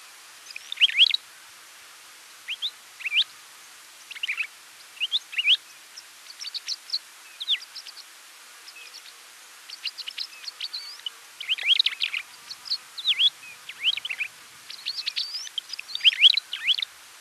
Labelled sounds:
Tawny-headed Swallow (Alopochelidon fucata)